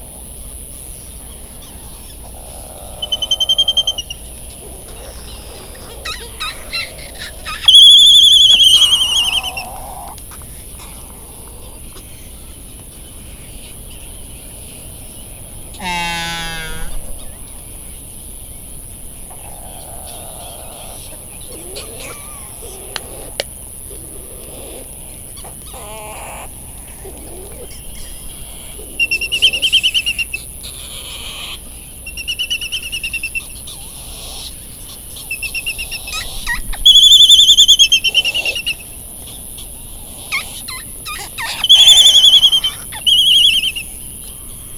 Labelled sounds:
Bonin Petrel (Pterodroma hypoleuca)